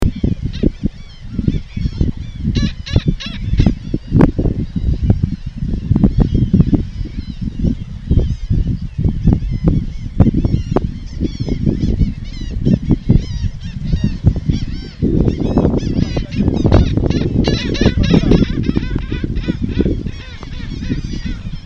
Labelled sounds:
Black Skimmer (Rynchops niger)
- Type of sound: song
- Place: Santa María del Orinoco, Bolívar, Venezuela
- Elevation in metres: 40
- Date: 2017-02-19 06:52
- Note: Playas del río Orinoco